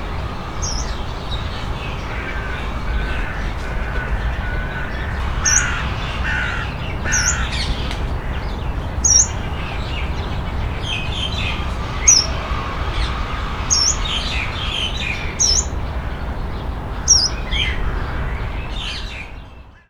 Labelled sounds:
Yellow-browed Warbler (Phylloscopus inornatus)
- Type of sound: call